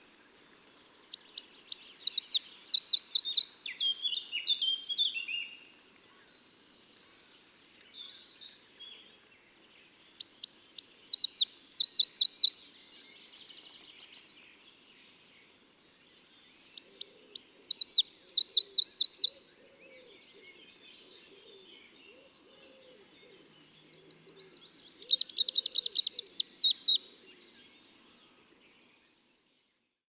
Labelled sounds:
Greenish Warbler (Phylloscopus trochiloides)
- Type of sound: song